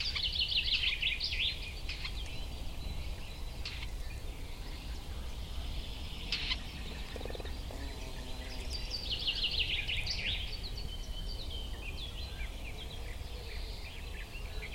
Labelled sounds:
Red-backed Shrike (Lanius collurio)